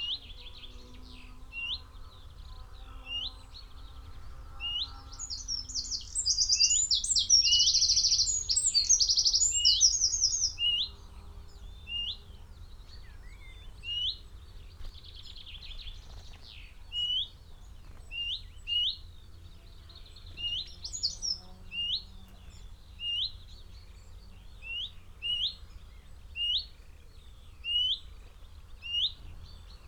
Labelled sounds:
Willow Warbler (Phylloscopus trochilus)